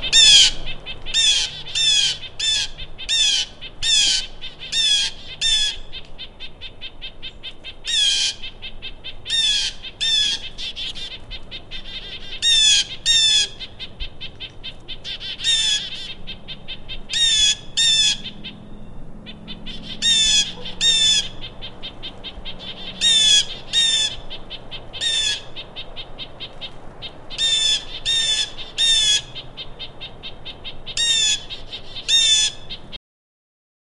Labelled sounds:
Red-breasted Nuthatch (Sitta canadensis)
- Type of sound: call